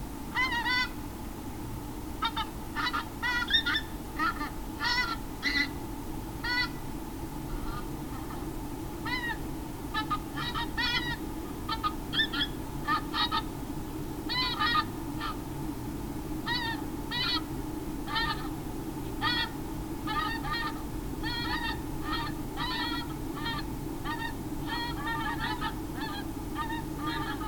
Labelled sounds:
Pink-footed Goose (Anser brachyrhynchus)